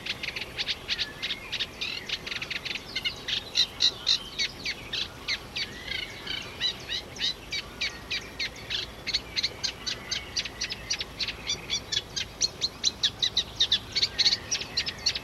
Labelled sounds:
Eurasian Reed Warbler (Acrocephalus scirpaceus)
- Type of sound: song